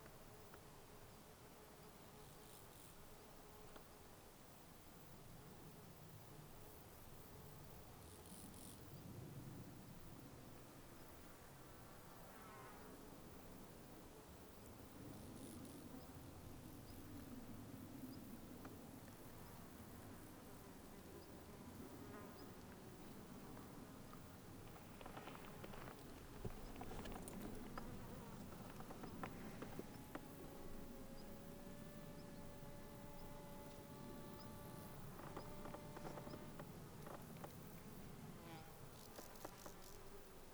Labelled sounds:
Nymph-like Grasshopper (Chorthippus pulloides)
- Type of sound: calling song